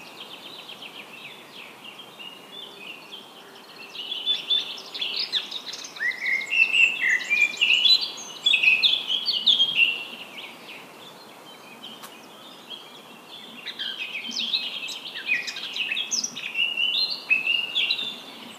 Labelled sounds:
Eurasian Blackcap (Sylvia atricapilla)
- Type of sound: song